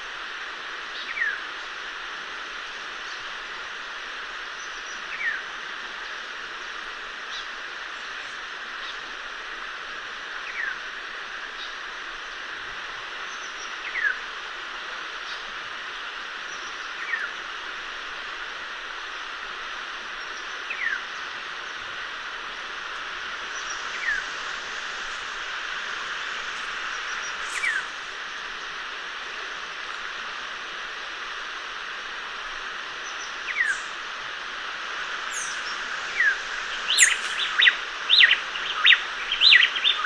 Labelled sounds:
Buff-breasted Wren (Cantorchilus leucotis)
- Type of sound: song